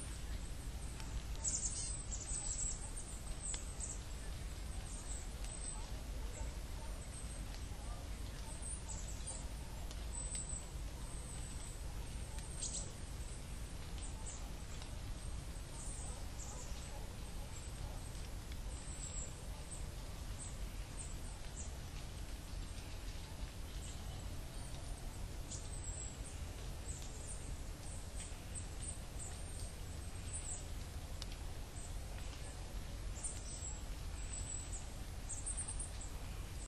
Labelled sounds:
Chestnut-backed Chickadee (Poecile rufescens)
- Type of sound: call